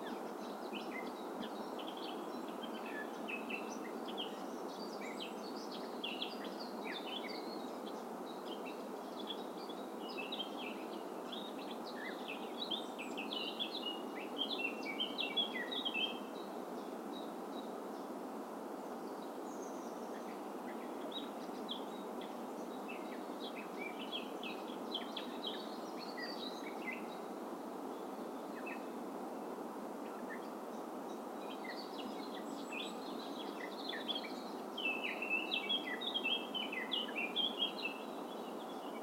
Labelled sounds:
Eurasian Blackcap (Sylvia atricapilla)
- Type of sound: song